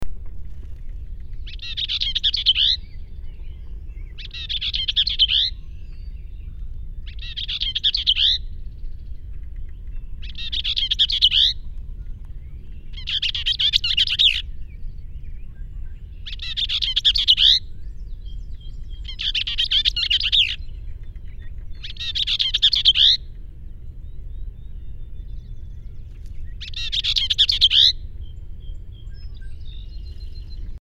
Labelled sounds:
Bell's Vireo (Vireo bellii)
- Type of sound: song
- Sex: male
- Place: Midewin Tallgrass Prairie, Will County, Illinois, United States
- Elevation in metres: 190
- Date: 2019-06-11 07:09